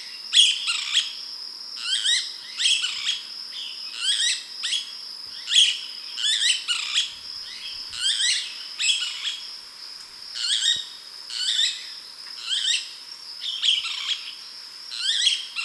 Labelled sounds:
Boat-billed Flycatcher (Megarynchus pitangua)
- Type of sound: song